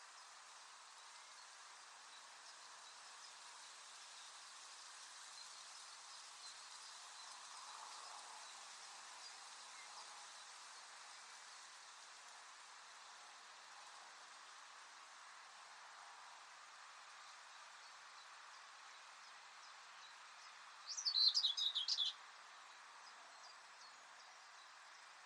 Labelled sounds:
Common Whitethroat (Curruca communis)
- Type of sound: song